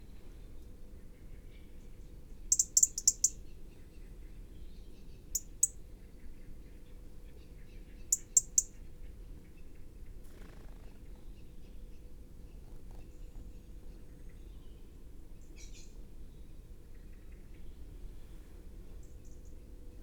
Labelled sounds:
European Robin (Erithacus rubecula)
- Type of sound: call
- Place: Ryedale District (near Helperthorpe), North Yorkshire, England, United Kingdom
- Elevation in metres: 80
- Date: 2016-01-21 07:24
- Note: Robin call ... not filtered ... parabolic